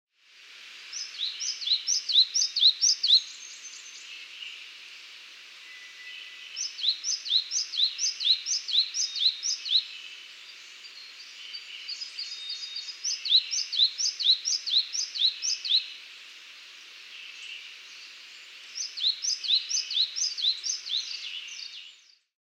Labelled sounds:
Japanese Tit (Parus minor)
- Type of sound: song
- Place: Oketo Lake forest, Hokkaido, Japan
- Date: 2015-06-02 4:30